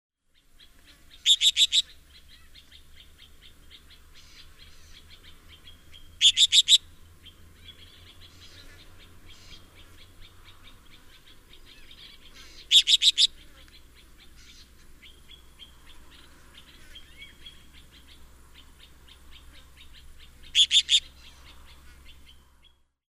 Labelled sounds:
Yellow-billed Shrike (Corvinella corvina)
- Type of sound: call
- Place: Mole National Park, Ghana
- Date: 2022-03-15 18:00